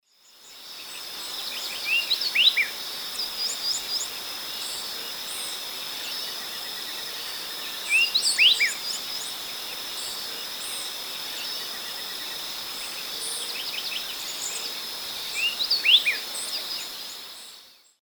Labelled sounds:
Speckle-breasted Wren (Pheugopedius sclateri)
- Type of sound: song
- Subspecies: sclateri
- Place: Zamora-Chinchipe: El Chorro area, SE of Zumba, Ecuador
- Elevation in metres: 840